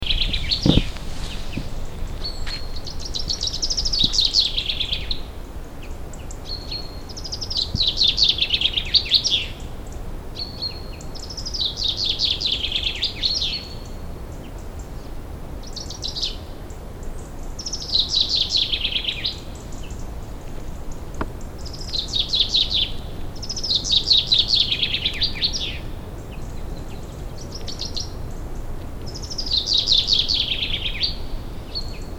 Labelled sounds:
Common Chaffinch (Fringilla coelebs)
- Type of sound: song
- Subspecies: coelebs
- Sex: male
- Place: La Teste-de-Buch, Gironde, Aquitaine, France
- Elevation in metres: 40
- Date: 2014-02-24 12:00
- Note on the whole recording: Pine forest at top of sand dune above the ocean. Bird perched on high branch above the track and singing loudly. Maybe a second bird further... Male in fresh, bright-coloured plumage